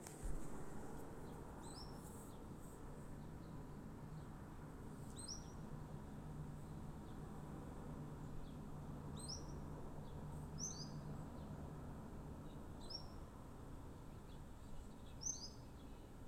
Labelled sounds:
Cordilleran Flycatcher (Empidonax occidentalis)
- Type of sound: call
- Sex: male
- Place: Missoula, Missoula County, Montana, United States
- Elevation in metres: 950
- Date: 2022-06-30 11:25